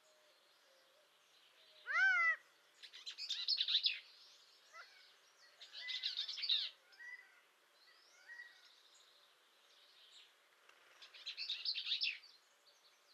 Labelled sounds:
Bell's Vireo (Vireo bellii)
- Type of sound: song